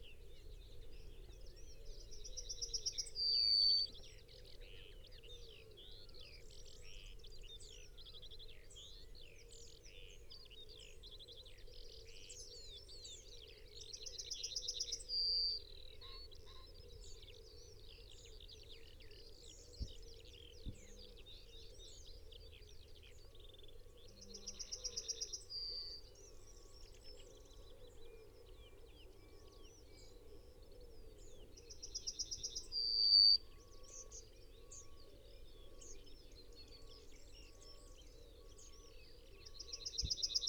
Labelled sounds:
Yellowhammer (Emberiza citrinella)
- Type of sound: song